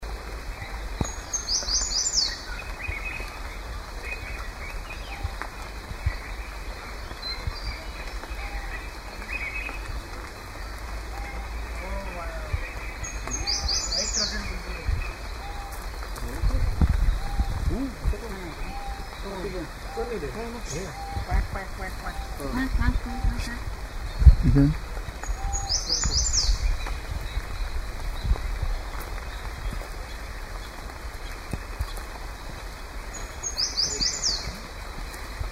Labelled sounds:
Yellow-vented Warbler (Phylloscopus cantator)
- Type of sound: ? song
- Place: en route Bhalukpong to sessa, India
- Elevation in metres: 360
- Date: 2017-04-25 06:00